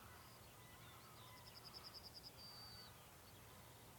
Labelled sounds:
Yellowhammer (Emberiza citrinella)
- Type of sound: song
- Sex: male
- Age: adult
- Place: Noyelles-sur-Mer, Somme, Hauts-de-France, France
- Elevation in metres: 10
- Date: 2020-04-07 10:20